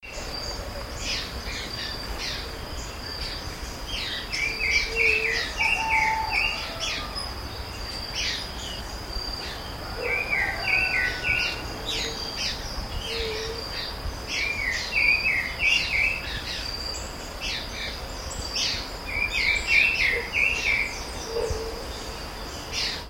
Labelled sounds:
White-bearded Manakin (Manacus manacus)
- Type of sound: song
- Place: Altamira Edo Barinas, Venezuela
- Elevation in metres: 750
- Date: 2013-01-19 00:00